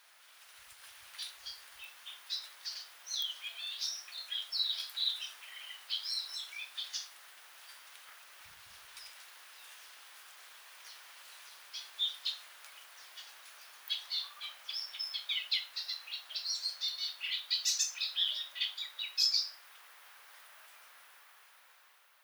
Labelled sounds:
Western Olivaceous Warbler (Iduna opaca)
- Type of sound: song
- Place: Lagune de Somone (Guéréo), Thiès, Senegal
- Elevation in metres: 0
- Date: 2017-11-12 10:30
- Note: Single bird singing from within the mangrove